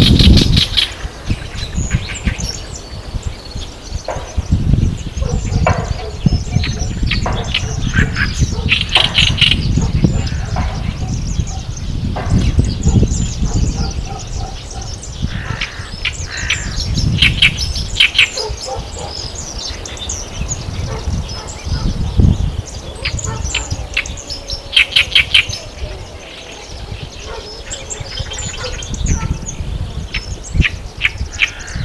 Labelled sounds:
Oriental Reed Warbler (Acrocephalus orientalis)
- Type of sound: song